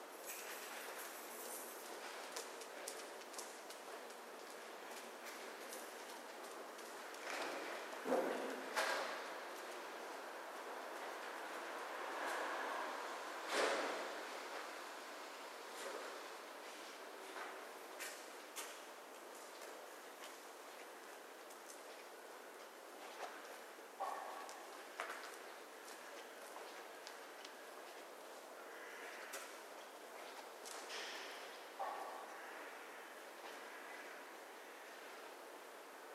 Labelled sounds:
Hooded Crow (Corvus cornix)